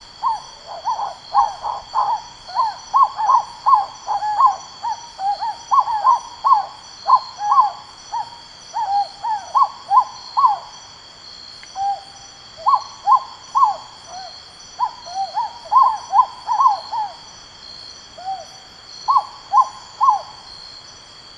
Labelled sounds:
Luzon Hawk-Owl (Ninox philippensis)
- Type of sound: song, pair-song?
- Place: Subic Bay, Morong, Bataan, Central Luzon, Philippines
- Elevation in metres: 100
- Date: 2013-02-27 20:38